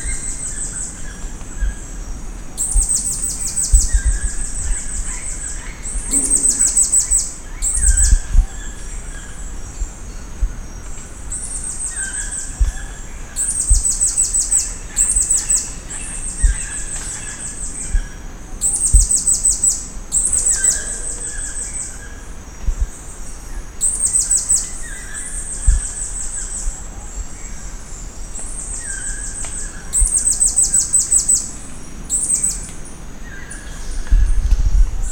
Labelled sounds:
Blue-throated Sapphire (Chlorestes eliciae)
- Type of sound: song